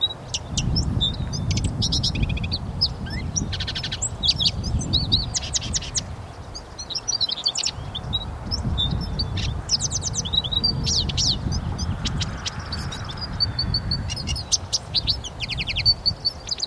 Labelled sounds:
Lawrence's Goldfinch (Spinus lawrencei)
- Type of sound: call